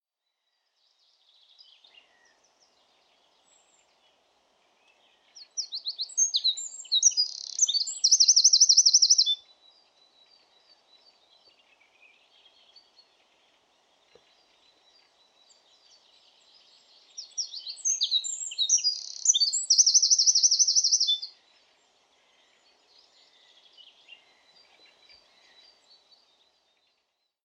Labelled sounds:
Eurasian Wren (Troglodytes troglodytes)
- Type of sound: song
- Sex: male
- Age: adult
- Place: Baggböle, Umeå, Västerbottens län, Sweden
- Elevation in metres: 10
- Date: 2021-04-21 07:30